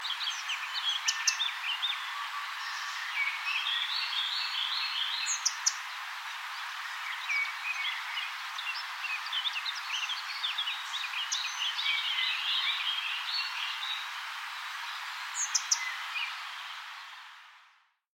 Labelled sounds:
Spotted Flycatcher (Muscicapa striata)
- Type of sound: alarm call
- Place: Grünenbergpass, Bern, Switzerland
- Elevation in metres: 1600
- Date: 2017-06-11 06:30